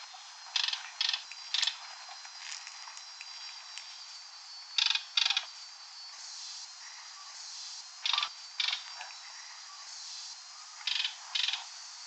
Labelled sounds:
Malagasy Brush Warbler (Nesillas typica)
- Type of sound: alarm call, call
- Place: Antsalova, Mahajanga, Madagascar
- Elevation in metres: 80
- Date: 2015-11-18 11:00